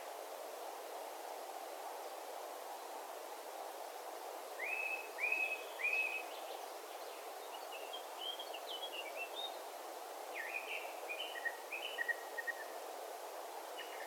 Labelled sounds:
Song Thrush (Turdus philomelos)
- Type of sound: song